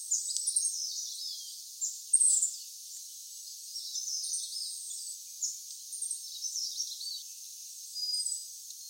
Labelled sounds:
Red-eared Parrotfinch (Erythrura coloria)
- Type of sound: call
- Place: Mount Kitanglad Range Natural Park (near Malaybalay City), Bukidnon, Northern Mindanao, Philippines
- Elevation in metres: 1700
- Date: 2016-03-26 09:30